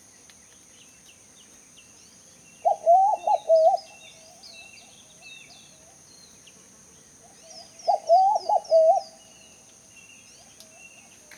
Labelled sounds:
Bar-shouldered Dove (Geopelia humeralis)
- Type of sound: song